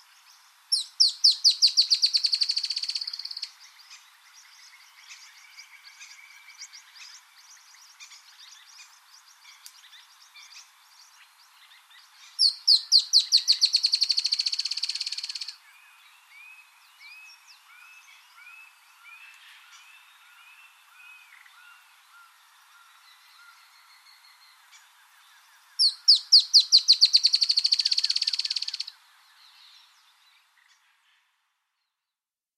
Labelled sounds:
Dusky-tailed Antbird (Drymophila malura)
- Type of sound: song